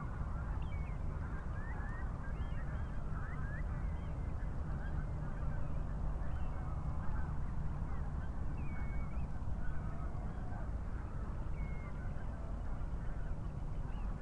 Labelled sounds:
Pink-footed Goose (Anser brachyrhynchus)